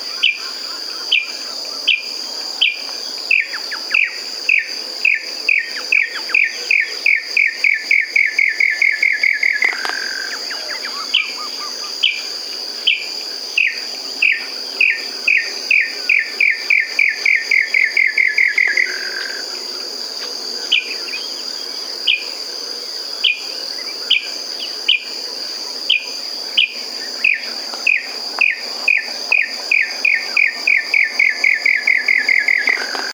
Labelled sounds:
White-winged Swamp Warbler (Bradypterus carpalis)
- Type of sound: song